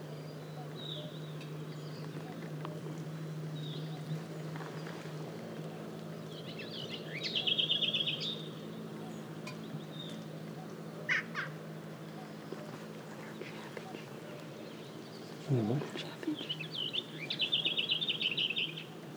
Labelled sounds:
Lesser Whitethroat (Curruca curruca)
- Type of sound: song